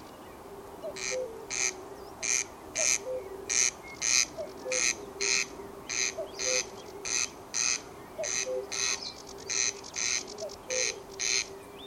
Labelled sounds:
Corn Crake (Crex crex)
- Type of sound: song